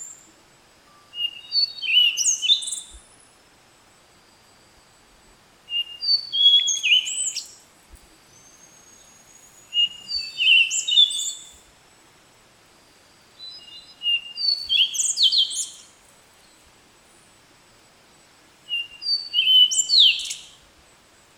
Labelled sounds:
Rufous-brown Solitaire (Cichlopsis leucogenys)
- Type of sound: song